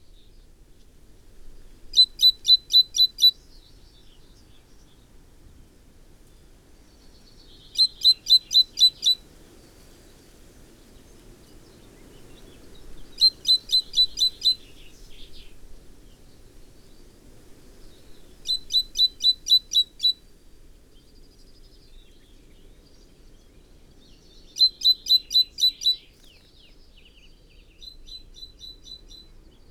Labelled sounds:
Great Tit (Parus major)
- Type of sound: song